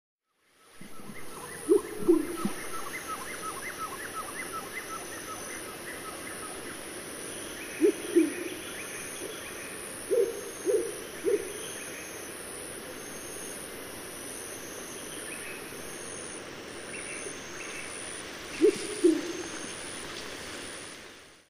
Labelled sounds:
Barking Imperial Pigeon (Ducula latrans)
- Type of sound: song
- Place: Pipeline track, Colo y Suva, Viti Levu, Fiji
- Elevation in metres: 200
- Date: 2012-06-23 15:52